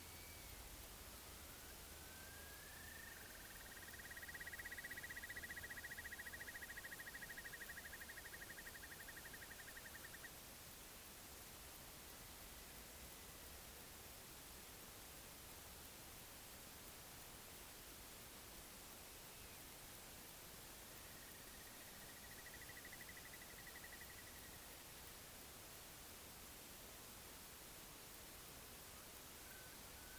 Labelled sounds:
Eurasian Whimbrel (Numenius phaeopus)